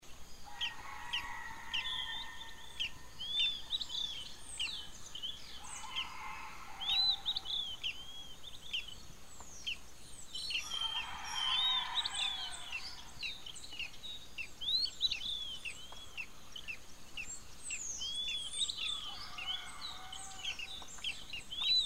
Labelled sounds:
Stolid Flycatcher (Myiarchus stolidus)
- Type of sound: song
- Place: Los Hidalgos, Dominican Republic
- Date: 2000-06-12 00:50